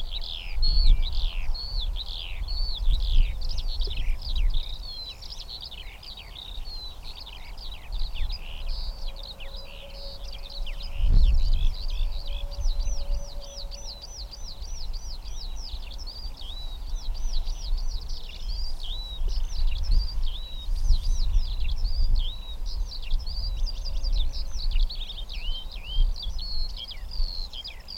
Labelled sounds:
Eurasian Skylark (Alauda arvensis)
- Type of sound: song